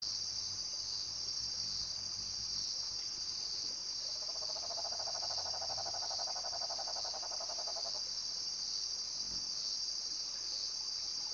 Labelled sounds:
Long-tufted Screech Owl (Megascops sanctaecatarinae)
- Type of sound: song
- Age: adult
- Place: Parque Provincial caá Yarí, departamento Guaraní, Misiones, Argentina
- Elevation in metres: 550
- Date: 2022-12-08 23:30